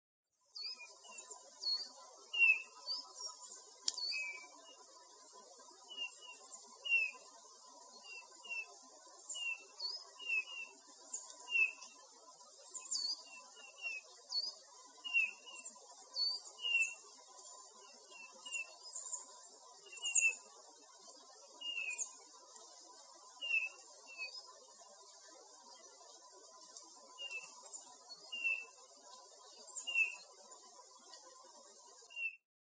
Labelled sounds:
Eurasian Bullfinch (Pyrrhula pyrrhula)
- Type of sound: call
- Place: Mt. Subasio Regional Park, Umbria Region, Italy
- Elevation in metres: 900
- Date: 2012-01-13 16:00
- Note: A couple of birds calling in a mixed forest.Sound filtered to reduce wind's noise